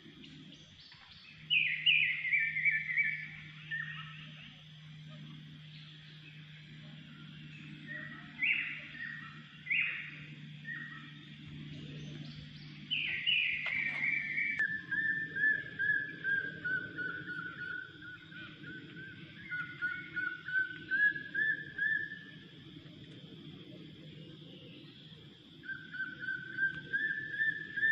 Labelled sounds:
Rüppell's Robin-Chat (Cossypha semirufa)